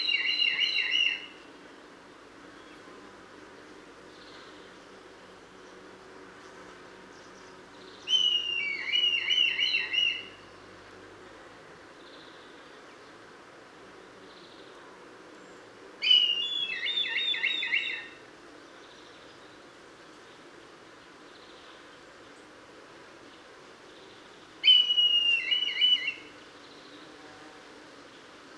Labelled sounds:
Red Kite (Milvus milvus)
- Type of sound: begging call